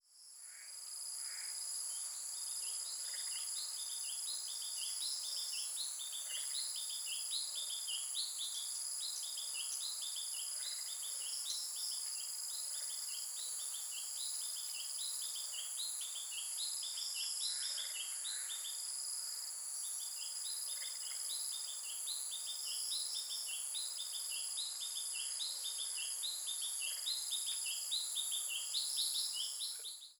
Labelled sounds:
Little Spiderhunter (Arachnothera longirostra)
- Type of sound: song
- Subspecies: cinireicollis
- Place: Taman Botani Shah Alam, Selangor, Malaysia
- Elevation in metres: 50
- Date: 2023-01-24 10:30